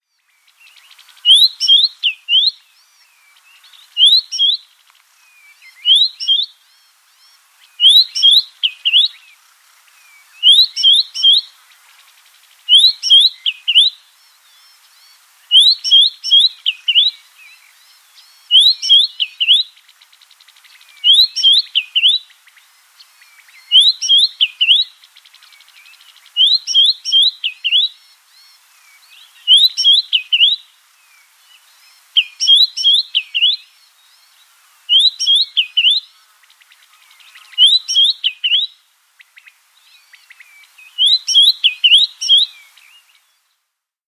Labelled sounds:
White-browed Scrub Robin (Cercotrichas leucophrys)
- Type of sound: song
- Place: Port Alfred, Western District, Eastern Cape, South Africa
- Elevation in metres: 0
- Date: 2017-11-28 07:07
- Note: Singing from prominent perch